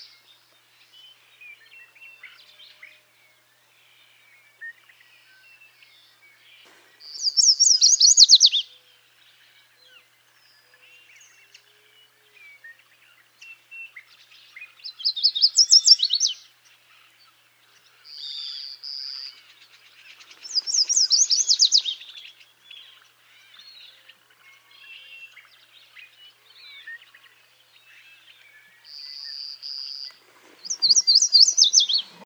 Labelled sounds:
American Yellow Warbler (Setophaga aestiva)